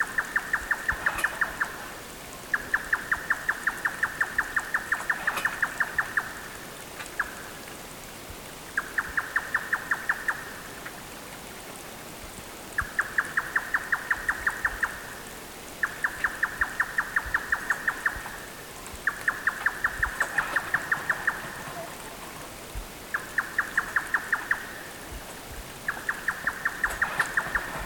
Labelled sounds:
Grey Nightjar (Caprimulgus jotaka)
- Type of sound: song